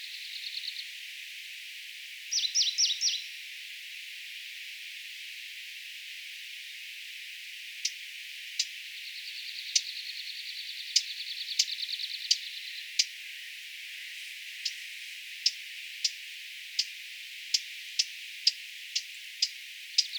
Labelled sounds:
Dusky Warbler (Phylloscopus fuscatus)
- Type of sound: song